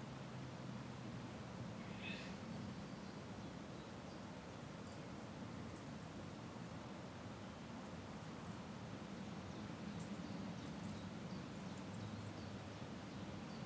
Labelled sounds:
Eurasian Golden Oriole (Oriolus oriolus)
- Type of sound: call